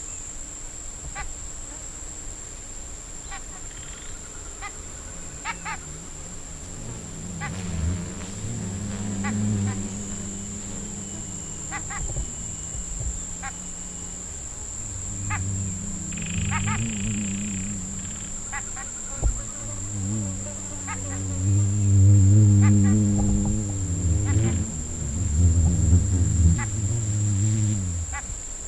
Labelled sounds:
Campina Thrush (Turdus arthuri)